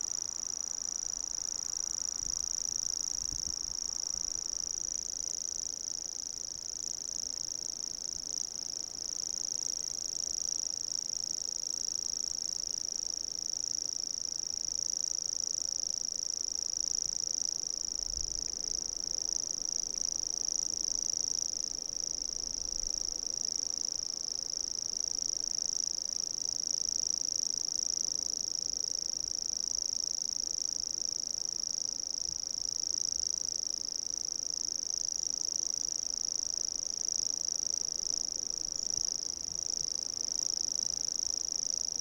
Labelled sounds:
Common Grasshopper Warbler (Locustella naevia)
- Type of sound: song